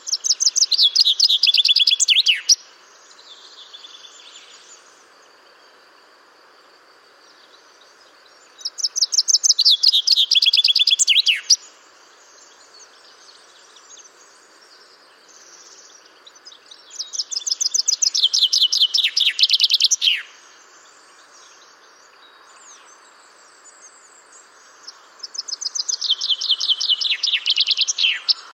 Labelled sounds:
Common Chaffinch (Fringilla coelebs)
- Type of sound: song